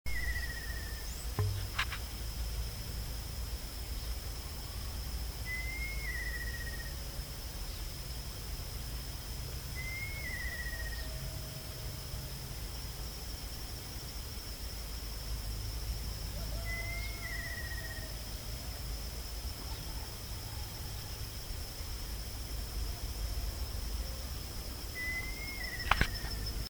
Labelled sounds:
Little Tinamou (Crypturellus soui)
- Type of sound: song
- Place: vereda La Unión, Quipile, Cundinamarca, Colombia
- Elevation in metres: 1500
- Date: 2009-09-09 06:00